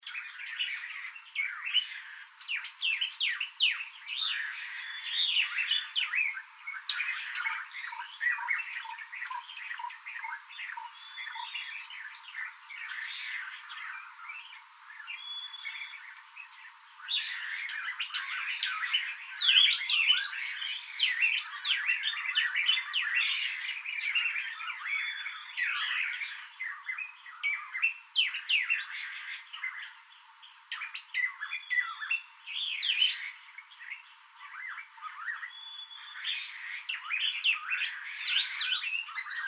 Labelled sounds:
Retz's Helmetshrike (Prionops retzii)
- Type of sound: call, song
- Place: Hoedspruit, Mopani, Limpopo, South Africa
- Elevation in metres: 500
- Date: 2017-02-12 11:00
- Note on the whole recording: A flock of about 6 birds calling off our deck in Raptors View Wildlife Estate most giving grating calls and one a melodious whistling call in between the grates